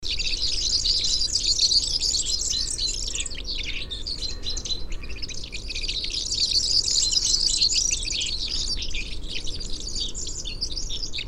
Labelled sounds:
Corn Bunting (Emberiza calandra)
- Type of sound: call, flight call
- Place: Ryedale District (near West Lutton), North Yorkshire, England, United Kingdom
- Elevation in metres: 90
- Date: 2010-03-19 08:10